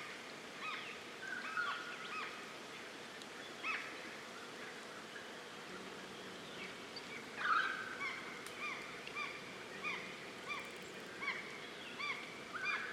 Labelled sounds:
Noisy Friarbird (Philemon corniculatus)